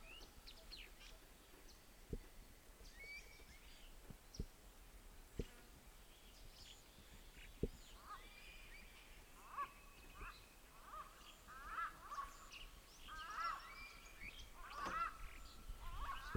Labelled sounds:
Grey-headed Fish Eagle (Haliaeetus ichthyaetus)
- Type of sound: call